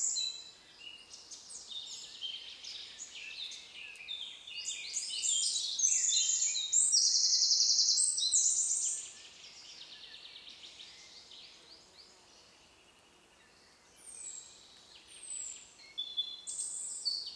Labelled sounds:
Eurasian Wren (Troglodytes troglodytes)